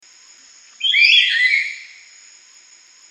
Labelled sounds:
Black-capped Lory (Lorius lory)
- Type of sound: call
- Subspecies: lory
- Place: Salawati Island, Indonesia
- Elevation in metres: 80
- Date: 2009-08-05